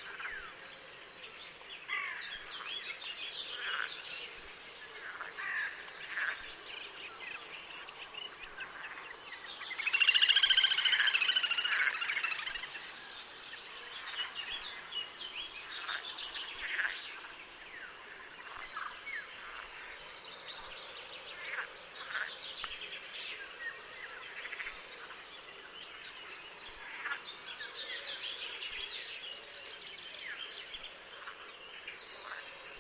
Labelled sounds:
Little Grebe (Tachybaptus ruficollis)
- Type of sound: song